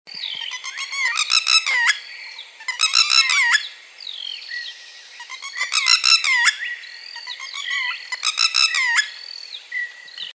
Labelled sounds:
Red-wattled Lapwing (Vanellus indicus)
- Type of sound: call
- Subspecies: atronuchalis
- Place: Kaeng Krachan National Park, Ban Krang, Thailand
- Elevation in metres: 320
- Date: 2012-03-11